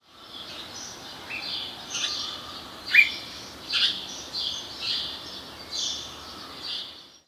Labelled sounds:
House Sparrow (Passer domesticus)
- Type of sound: alarm call, call
- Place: Santa Maria, Mato Santo Espírito(near Tavira), Tavira, Faro, Portugal
- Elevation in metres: 30
- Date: 2020-04-04 06:55
- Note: Recorder: Zoom H1n Windscreen: Zoom WSU-1 Editing: Audacity (High-pass filter 500Hz/6dB, sound normalized to -3dB)